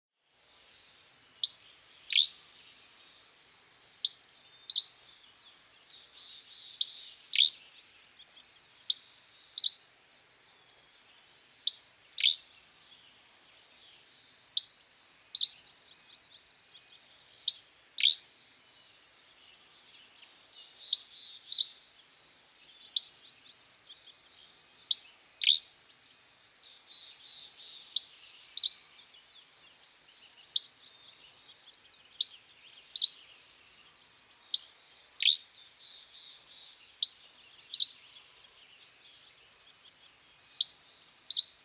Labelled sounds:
American Dusky Flycatcher (Empidonax oberholseri)
- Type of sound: song
- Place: Chapman Saddle Rd, Sierra County, California, United States
- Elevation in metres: 1700
- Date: 2022-05-23 05:14